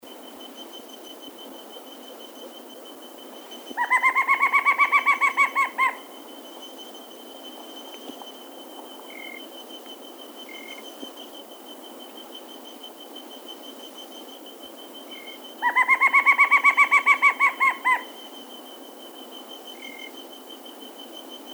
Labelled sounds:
Koepcke's Screech Owl (Megascops koepckeae)
- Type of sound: song
- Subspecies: hockingi
- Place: Abancay, 5km SW, Apurimac dept., Peru
- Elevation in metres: 2000
- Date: 2007-06-21 05:25
- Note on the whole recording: Response to playback. Perched about 3-6m up in arid thorn-scrub. Eventually collected.(DFL 2321)